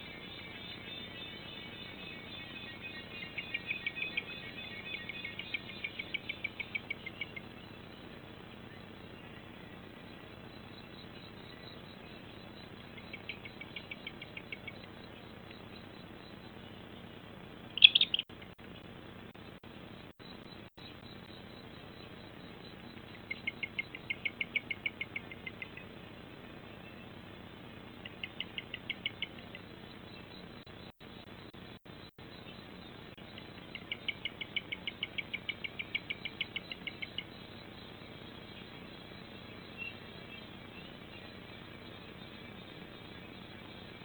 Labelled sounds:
Crested Honey Buzzard (Pernis ptilorhynchus)